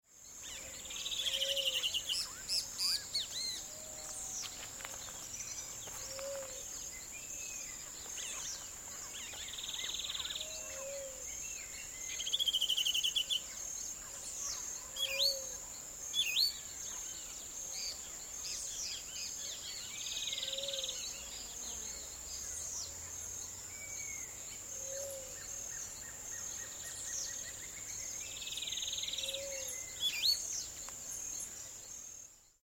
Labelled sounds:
Cinereous Becard (Pachyramphus rufus)
- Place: Delta Amacuro, Tucupita, Venezuela
- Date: 2008-08-20
- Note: 1 juvenile